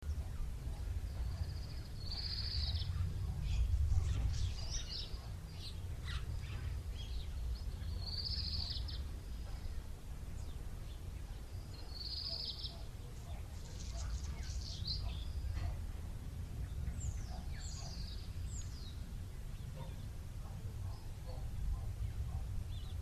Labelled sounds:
Black Redstart (Phoenicurus ochruros)
- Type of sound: song
- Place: Tó, Mogadouro, Bragança, Portugal
- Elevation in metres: 750
- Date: 2017-09-03 06:55
- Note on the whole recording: International Douro Natural Park